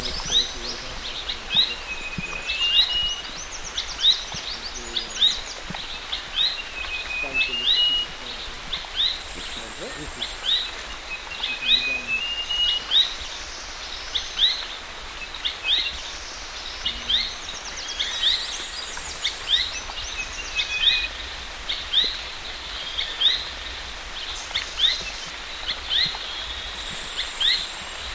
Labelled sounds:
Azara's Spinetail (Synallaxis azarae)
- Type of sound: song
- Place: Abra Patricia, San Martin, Peru
- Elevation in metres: 1800
- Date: 2014-05-17 07:30